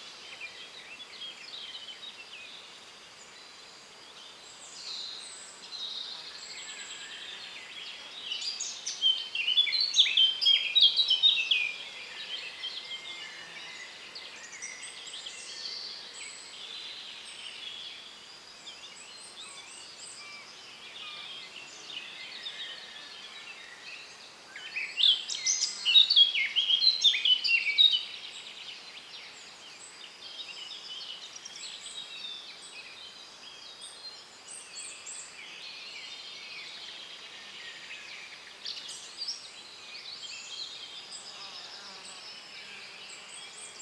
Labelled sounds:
Eurasian Blackcap (Sylvia atricapilla)
- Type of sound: song